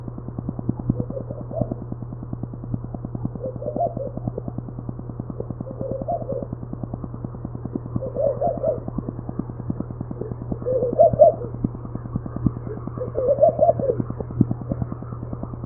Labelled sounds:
Laughing Dove (Spilopelia senegalensis)
- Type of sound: song
- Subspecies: sokotrae
- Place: Wadi Mirkoh, Socotra, Hadhramaut Governorate, Yemen
- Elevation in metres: 30
- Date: 2000-02-23 08:30
- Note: Recording rather distant / muffled, processed in Audacity (noise reduce, high-pass filter, normalise, amplify)